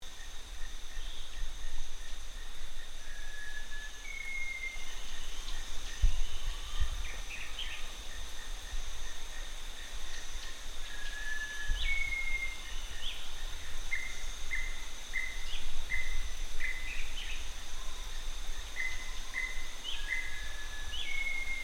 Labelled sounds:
Eastern Bearded Greenbul (Criniger chloronotus)
- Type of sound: call
- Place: Chimpanzee Camp, Korup National Park, Cameroon
- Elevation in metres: 160
- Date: 2015-03-11 08:30
- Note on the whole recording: These individuals were part of a mixed flock moving across a creek clearing near a waterfall. The main individual (doing the two noted call) was perched on a snag over the creek for some time, and some of the more complex Criniger phrases are accompanying individuals. This is the same take as XC263508, and cuts off at approximately the time that the Tockus camarus started singing across the river